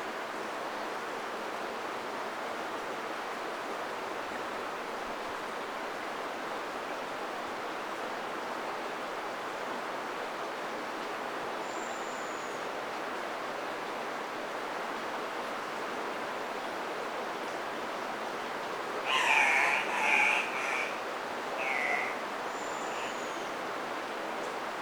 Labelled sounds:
Andean Cock-of-the-rock (Rupicola peruvianus)
- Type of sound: song